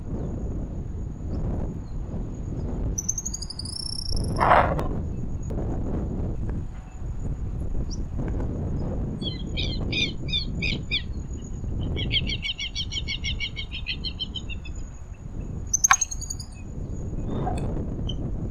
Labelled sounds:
Cattle Tyrant (Machetornis rixosa)
- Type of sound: song
- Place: Campeche, Florianópolis, Santa Catarina state, Brazil
- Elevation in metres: 300
- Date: 2015-12-28 09:00